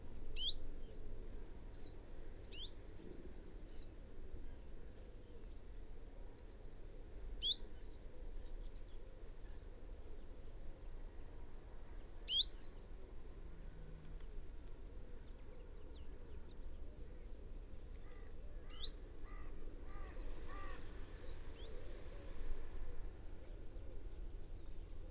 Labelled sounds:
Common Chiffchaff (Phylloscopus collybita)
- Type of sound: call
- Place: Ryedale District (near Helperthorpe), North Yorkshire, England, United Kingdom
- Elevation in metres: 80
- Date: 2016-08-03 05:59